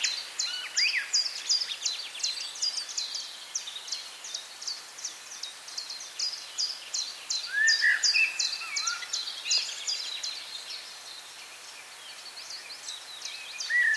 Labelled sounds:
Common Blackbird (Turdus merula)
- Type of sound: song